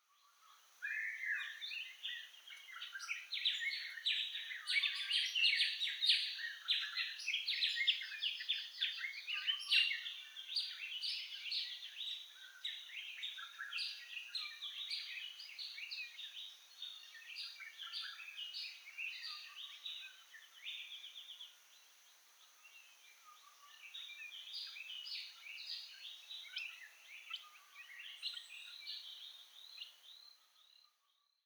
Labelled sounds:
Annam Limestone Babbler (Gypsophila annamensis)
- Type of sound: song
- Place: Pha Ngern valley and viewpoint, Vang Vieng, Vientiane Province, Laos
- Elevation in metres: 500
- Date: 2021-02-27 08:00